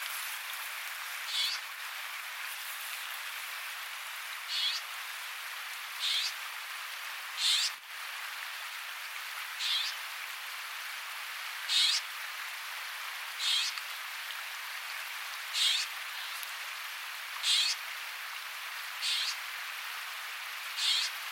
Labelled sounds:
Woodhouse's Scrub Jay (Aphelocoma woodhouseii)
- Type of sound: call
- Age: adult
- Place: Zion National Park (near Springdale), Washington County, Utah, United States
- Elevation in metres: 1400
- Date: 2020-01-02 10:00
- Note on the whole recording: Natural calls from individual perched in small bush in grassfield near Virgin River. High pass filter at 2000 Hz used to reduce background noise from river